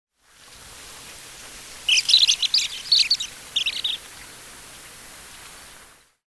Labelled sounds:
Least Sandpiper (Calidris minutilla)
- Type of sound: flight call
- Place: River Lakes Conservation Area near Viera, Brevard Co, Florida, United States
- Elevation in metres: 0
- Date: 2018-11-29 09:36
- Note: seven took flight